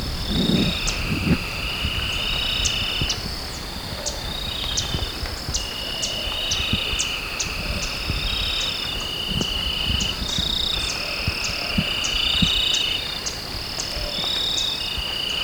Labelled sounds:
Blackburnian Warbler (Setophaga fusca)
- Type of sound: call
- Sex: male
- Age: adult
- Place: Plataforma, San Martin, Peru
- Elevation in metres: 1600
- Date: 2022-11-11 07:00